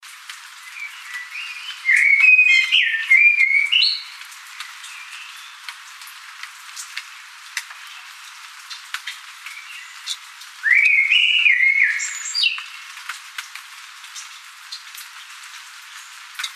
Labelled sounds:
Common Blackbird (Turdus merula)
- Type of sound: song
- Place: Augsburg, Vogelmauer 13, Germany
- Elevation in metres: 480
- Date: 2015-04-05
- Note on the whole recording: in neighbours garden -- sound was trapped